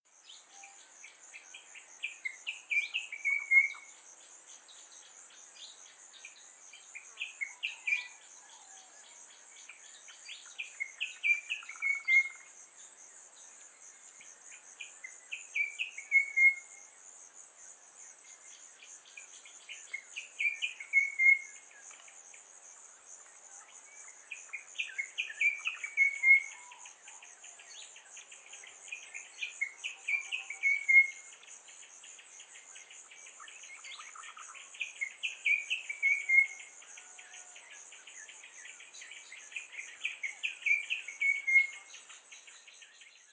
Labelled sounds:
Puvel's Illadopsis (Illadopsis puveli)
- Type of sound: song
- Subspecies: puveli
- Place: Mpak, Ziguinchor, Casamance, Senegal
- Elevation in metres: 30
- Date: 2019-07-06 08:15